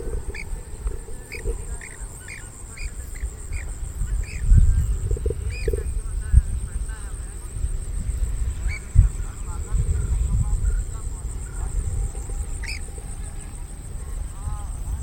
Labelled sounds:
Grey-headed Swamphen (Porphyrio poliocephalus)
- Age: adult
- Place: Wayanad, Kerala, India
- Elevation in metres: 750
- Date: 2020-10-16 09:00